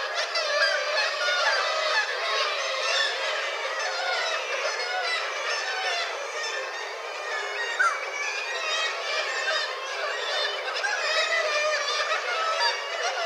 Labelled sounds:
Black-legged Kittiwake (Rissa tridactyla)